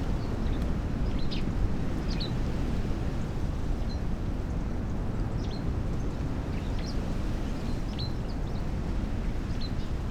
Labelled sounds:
Eurasian Tree Sparrow (Passer montanus)